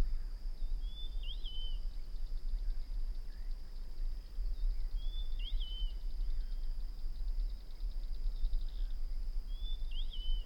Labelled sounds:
Grey Monjita (Nengetus cinereus)
- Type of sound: dawn song